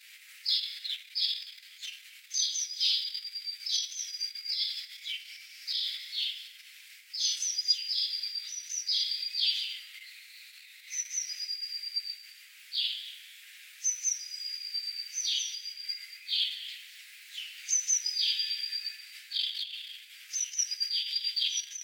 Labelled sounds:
Eurasian Blue Tit (Cyanistes caeruleus)
- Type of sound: song